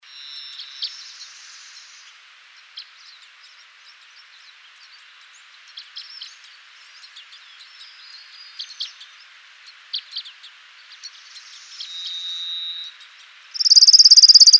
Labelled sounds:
Red Crossbill (Loxia curvirostra)
- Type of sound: call
- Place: Fish Creek, near Hyder, Alaska, United States
- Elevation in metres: 40
- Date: 2014-06-23 15:27
- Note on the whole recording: calling perched, and in last ten seconds calling in flight and then perching again; Type 3, with a very long tail on the call; best at the end; 2nd group recorded at this location